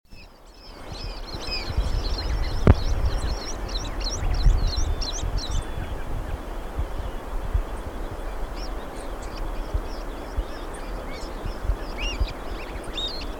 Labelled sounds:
White-collared Swift (Streptoprocne zonaris)